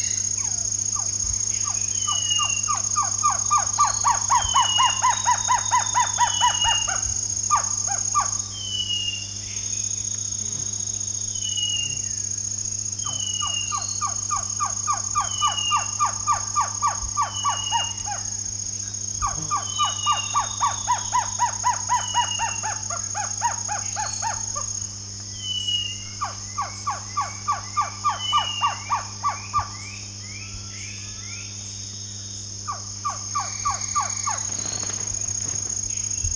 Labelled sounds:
Green-backed Trogon (Trogon viridis)
- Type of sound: call
- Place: Pantiacolla Lodge, Madre de Dios, Peru
- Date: 2001-10-09
- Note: Response to playback. Bird approached on playback. loud series of calls; shrike vireo over top. Habitat: Evergreen lowland forest, Terra firme forest. Ref: PC12B480